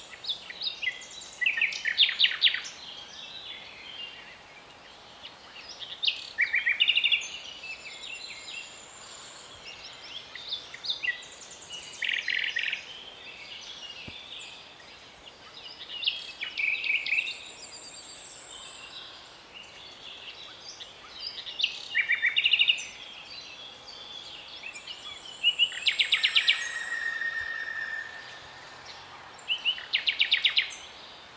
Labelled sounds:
Common Nightingale (Luscinia megarhynchos)
- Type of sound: song
- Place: Riehen, Basel-Stadt, Basel-Stadt, Switzerland
- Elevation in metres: 300
- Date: 2022-05-03 07:30